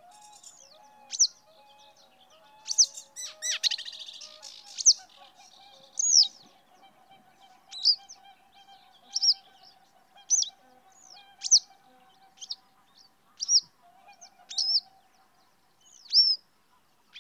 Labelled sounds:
Western Yellow Wagtail (Motacilla flava)
- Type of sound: song